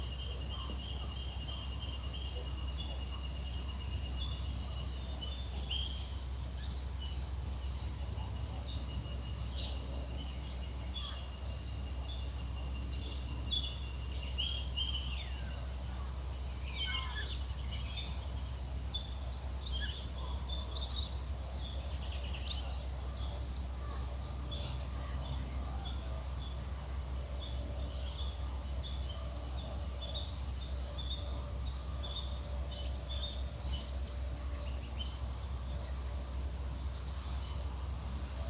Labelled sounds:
Red-backed Fairywren (Malurus melanocephalus)
- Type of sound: call
- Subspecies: cruentatus
- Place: Muirhead, City of Darwin, Northern Territory, Australia
- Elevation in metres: 20
- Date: 2022-07-14 06:55